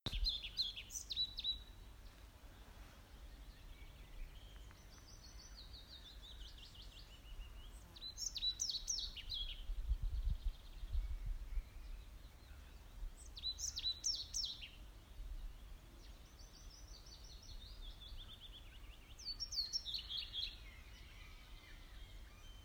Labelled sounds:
European Pied Flycatcher (Ficedula hypoleuca)
- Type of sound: song
- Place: Ronneby Municipality, Blekinge län, Sweden
- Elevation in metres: 10
- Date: 2020-05-10 15:00